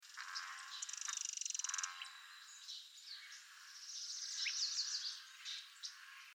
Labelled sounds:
Common Yellowthroat (Geothlypis trichas)
- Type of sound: rattle
- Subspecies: chryseola
- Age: adult
- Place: San Bernardino National Wildlife Refuge, Cochise County, Arizona, United States
- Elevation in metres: 1100
- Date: 2020-04-29 06:58
- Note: one rattle